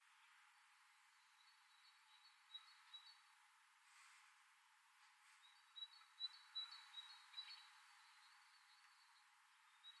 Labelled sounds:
Great Tit (Parus major)
- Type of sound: call
- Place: Bobingen / Schwettinger -in Bayern, Germany
- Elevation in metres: 516
- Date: 2021-02-04